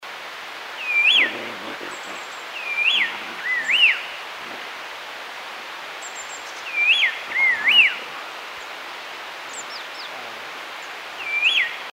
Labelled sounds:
Chestnut-crowned Laughingthrush (Trochalopteron erythrocephalum)
- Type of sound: song
- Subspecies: nigrimentum
- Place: Forest below Takstang Monastery, Paro, Bhutan
- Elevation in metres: 2600
- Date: 2012-11-03 07:30